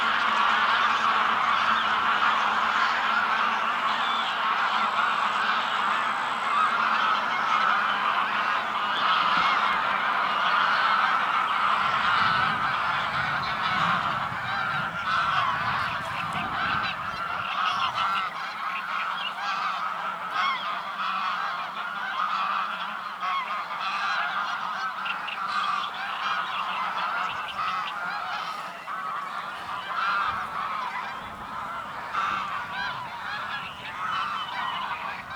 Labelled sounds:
Greylag Goose (Anser anser)
- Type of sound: call, flight call
- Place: Jurilovca, Jurilovca, Tulcea, Romania
- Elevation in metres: 0
- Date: 2023-07-01 10:10
- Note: Small liman with extensive reed beds. Flock of at least 200 birds just after take off. No edit